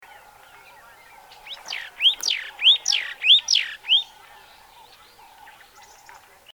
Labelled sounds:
Rufous-bellied Tit (Melaniparus rufiventris)
- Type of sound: song
- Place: Mwekera Forestry College, Kitwe, Copperbelt, Zambia
- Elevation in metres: 1200
- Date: 2023-08-19